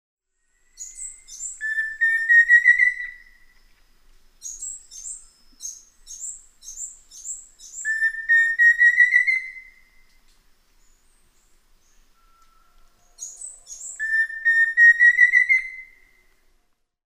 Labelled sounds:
Pheasant Cuckoo (Dromococcyx phasianellus)
- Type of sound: song
- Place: PN Yaxhá, Petén, Guatemala
- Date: 2024-02-20 17:00